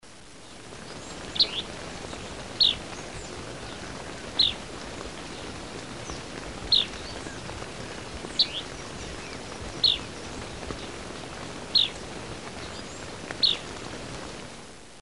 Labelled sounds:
Pacific Elaenia (Myiopagis subplacens)
- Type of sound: dawn song
- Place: Azuay: upper Yunguilla Valley, Ecuador
- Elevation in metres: 1650
- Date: 1999-02-26 06:15